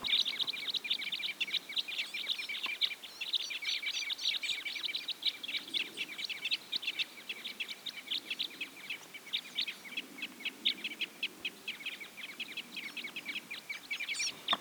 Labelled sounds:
Red Crossbill (Loxia curvirostra)
- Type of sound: alarm call, call, flight call
- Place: Bellefontaine, Jura, Bourgogne-Franche-Comté, France
- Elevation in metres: 1200
- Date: 2020-12-30 10:00